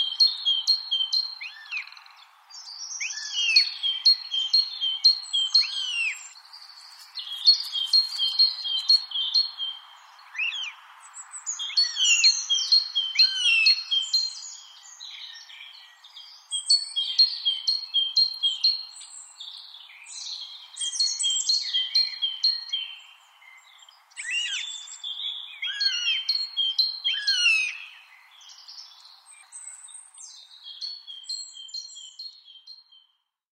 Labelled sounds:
Eurasian Jay (Garrulus glandarius)